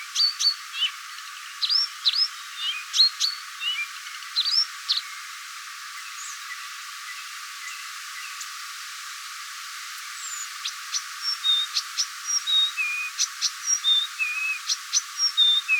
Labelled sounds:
Blyth's Reed Warbler (Acrocephalus dumetorum)
- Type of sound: song